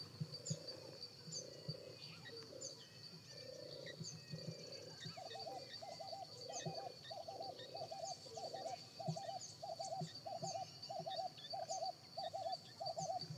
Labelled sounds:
Quailfinch (Ortygospiza atricollis)
- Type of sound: flight call
- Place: Jos Jarawa, Jos North, Plateau, Nigeria
- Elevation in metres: 1300
- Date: 2019-09-19 08:09